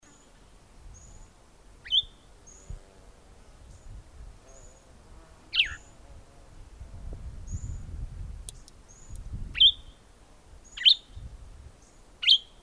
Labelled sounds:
Grey Vireo (Vireo vicinior)
- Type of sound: call, duet, song
- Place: Los Manzanos, Sierra San Pedro Martir, Baja California, Mexico
- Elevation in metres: 1500
- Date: 2006-05-08
- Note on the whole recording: 2nd cut of this pair, furthur split into two, this the second part; the duet is mostly in this part, with the female giving a simpler phrase at regular intervals, as the two traveled together through the chaparral; also many calls (all calls in this cut are those of Gray Vireo)